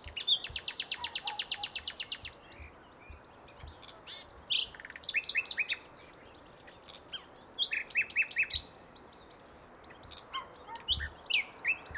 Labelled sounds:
Common Nightingale (Luscinia megarhynchos)
- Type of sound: song